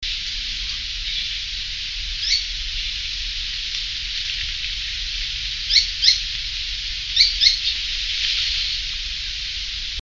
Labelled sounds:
Kaempfer's Tody-Tyrant (Hemitriccus kaempferi)
- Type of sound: call
- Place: Fazenda, Biguaçu, Santa Catarina, Brazil
- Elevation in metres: 65
- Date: 2010-06-17 14:50